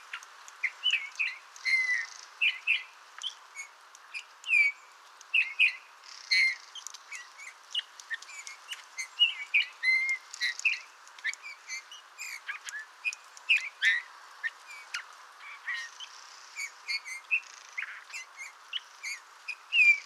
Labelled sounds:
Eurasian Bullfinch (Pyrrhula pyrrhula)
- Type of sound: song